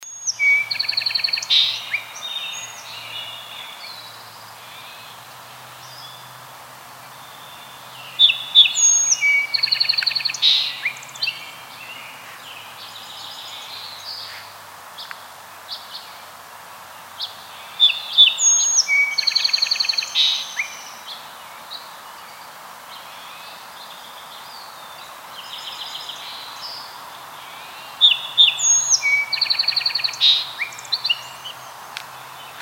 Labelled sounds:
Song Sparrow (Melospiza melodia)
- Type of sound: song
- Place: Oaks Bottom NWR, Portland, Multnomah County, Oregon, United States
- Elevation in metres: 0
- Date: 2018-04-25 12:29